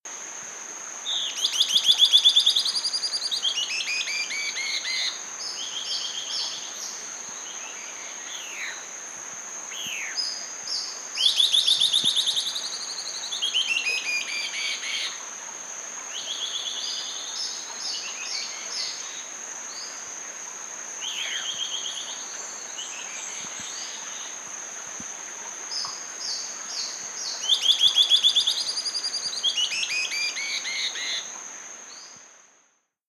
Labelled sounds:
Bicolored Antbird (Gymnopithys bicolor)
- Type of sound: song
- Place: Rio Claro reserve, San Francisco, Antioquia, Colombia
- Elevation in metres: 320
- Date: 2018-07-14 07:30